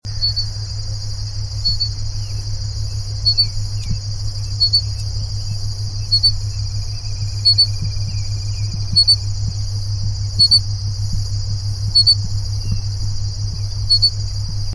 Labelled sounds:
Dwarf Tinamou (Taoniscus nanus)